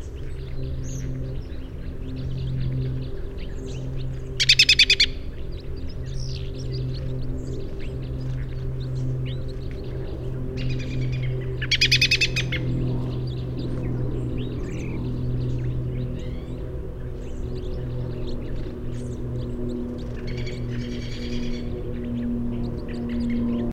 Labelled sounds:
American Robin (Turdus migratorius)
- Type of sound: call